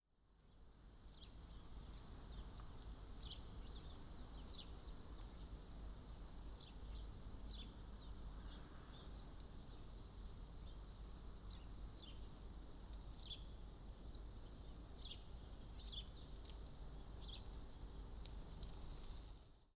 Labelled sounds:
Goldcrest (Regulus regulus)
- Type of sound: call
- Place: Arrondissement d'Orléans (near Chécy), Loiret, Centre-Val de Loire, France
- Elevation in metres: 110
- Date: 2023-12-03 11:00